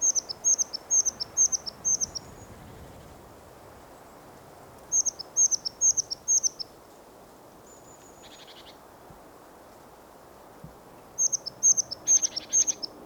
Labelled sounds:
European Crested Tit (Lophophanes cristatus)